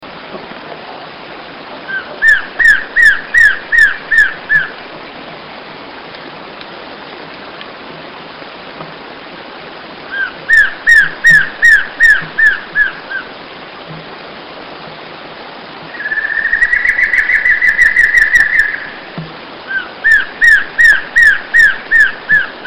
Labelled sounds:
White-bearded Antshrike (Biatas nigropectus)
- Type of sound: song
- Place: Braço Paula Ramos, between Luiz Alves and Massaranduba, Santa Catarina, Brazil
- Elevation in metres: 330
- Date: 2007-09-04